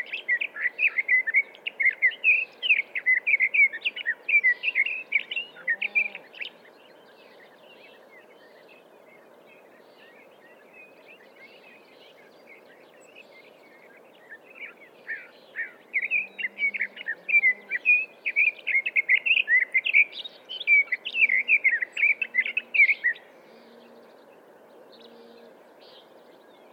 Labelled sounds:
Sage Thrasher (Oreoscoptes montanus)
- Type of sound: song